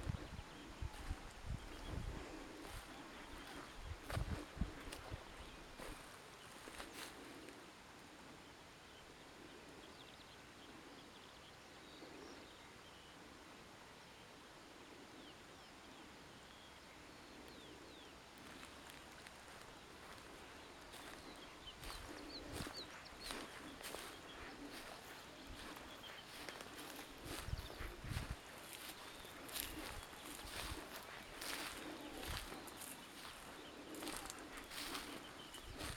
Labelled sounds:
Bluethroat (Luscinia svecica)
- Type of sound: song